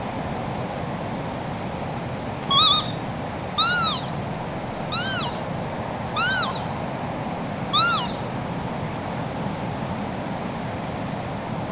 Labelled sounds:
Northern Lapwing (Vanellus vanellus)
- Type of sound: nocturnal flight call
- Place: Ireland (near Ballyvoge), Cork, County Cork, Ireland
- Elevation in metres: 50
- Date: 2021-09-06 02:00